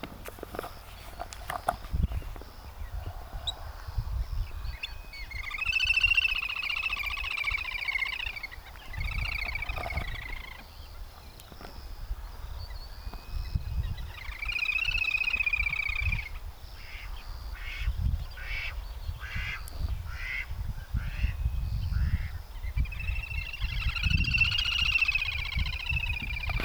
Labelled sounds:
Little Grebe (Tachybaptus ruficollis)
- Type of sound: call